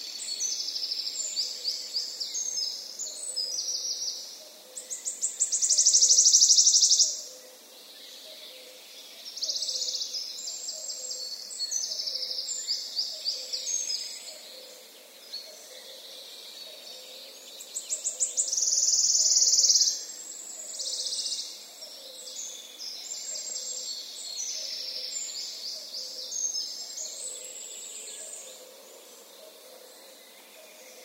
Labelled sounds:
Wood Warbler (Phylloscopus sibilatrix)
- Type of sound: song